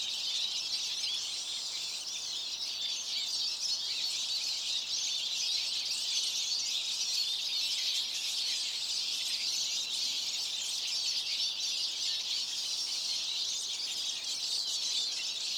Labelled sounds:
Eurasian Siskin (Spinus spinus)
- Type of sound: call